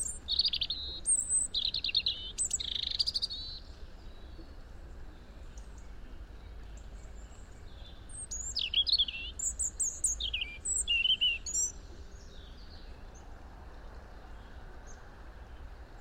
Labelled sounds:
European Robin (Erithacus rubecula)
- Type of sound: song